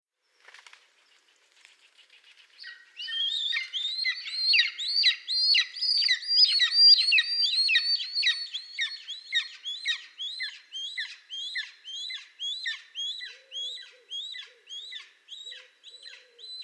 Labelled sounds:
Golden Eagle (Aquila chrysaetos)
- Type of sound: begging call
- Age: juvenile
- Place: Gotland, Gotlands län, Sweden
- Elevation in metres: 30
- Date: 2018-07-08 06:08
- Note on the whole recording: Near fledged juvenil on nest